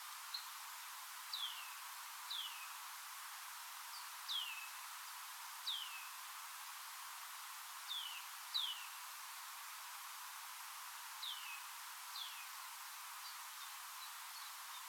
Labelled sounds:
Eurasian Nuthatch (Sitta europaea)
- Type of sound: song